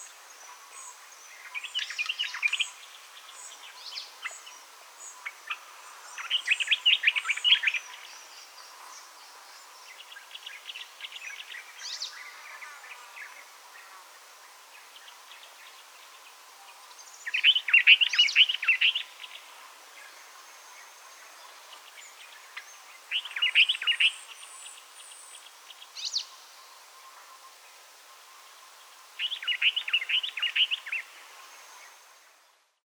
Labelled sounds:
Dark-capped Bulbul (Pycnonotus tricolor)
- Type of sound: call